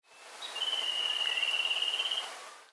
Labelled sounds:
Trilling Gnatwren (Ramphocaenus melanurus)
- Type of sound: call
- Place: Bosque de Cinquera, El Salvador
- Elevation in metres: 400
- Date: 2017-05-13 10:30